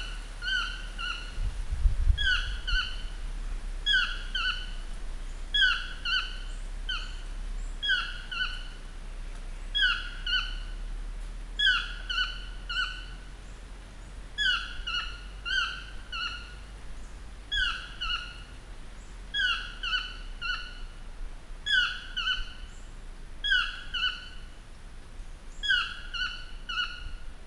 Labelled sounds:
Yellow-throated Toucan (Ramphastos ambiguus)
- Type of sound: song